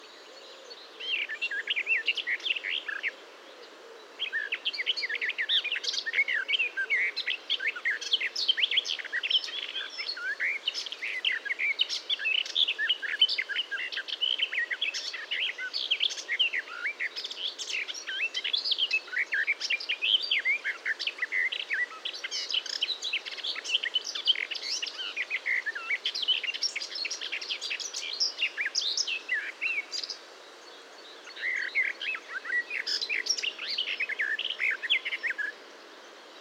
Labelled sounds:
Garden Warbler (Sylvia borin)
- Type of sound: song
- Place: Barchem, Lochem, Gelderland, Netherlands
- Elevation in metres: 20
- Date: 2020-05-01 07:30